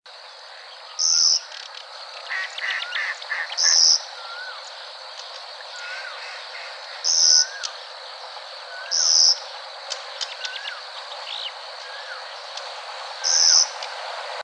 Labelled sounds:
Baikal Bush Warbler (Locustella davidi)
- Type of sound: song
- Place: North of Inle Lake, Myanmar
- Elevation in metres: 900
- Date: 2018-04-10 07:30